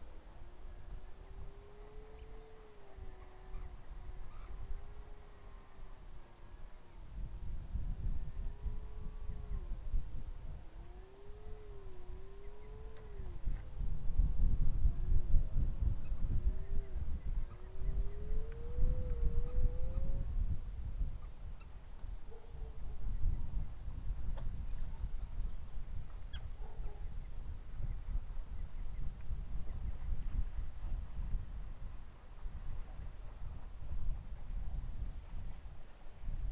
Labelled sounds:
Common Tern (Sterna hirundo)